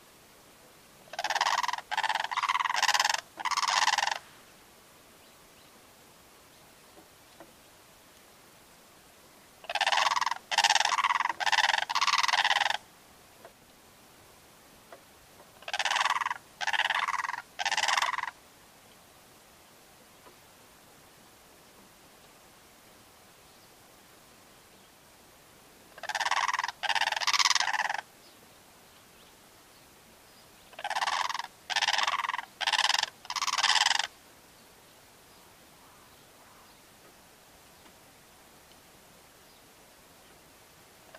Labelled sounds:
Blue Crane (Grus paradisea)
- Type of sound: call
- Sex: female, male
- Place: Aberdeen Plain, Western District, Eastern Cape, South Africa
- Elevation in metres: 460
- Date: 2019-10-05 07:30